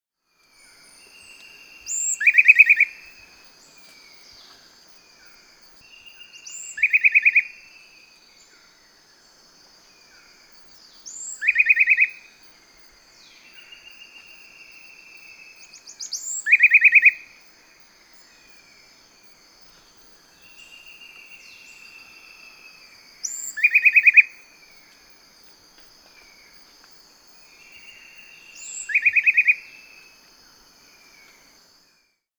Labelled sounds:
White-breasted Wood Wren (Henicorhina leucosticta)
- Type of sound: song
- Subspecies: hauxwelli
- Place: Wildsumaco, 5km NW Guagua Sumaco, Napo, Ecuador
- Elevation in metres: 1450
- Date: 2011-01-26 9:00